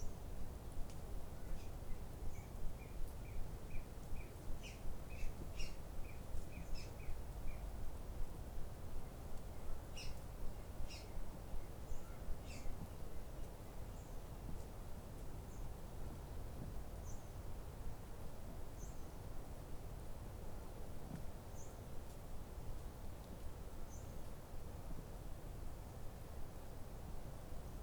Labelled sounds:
Chatham Snipe (Coenocorypha pusilla)